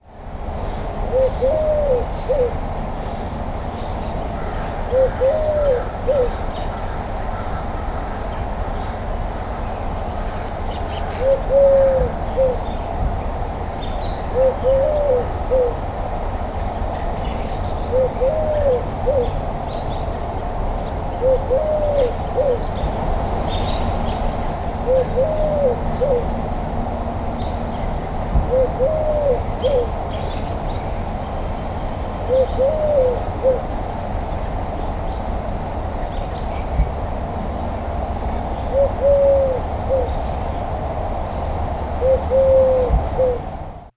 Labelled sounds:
Eurasian Collared Dove (Streptopelia decaocto)
- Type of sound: song
- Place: Dogwood Park (near Golden), Columbia-Shuswap, British Columbia, Canada
- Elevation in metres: 800
- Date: 2019-08-23 08:00